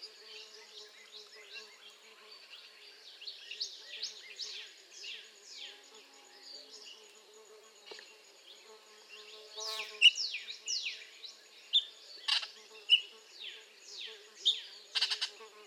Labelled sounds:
Streak-backed Oriole (Icterus pustulatus)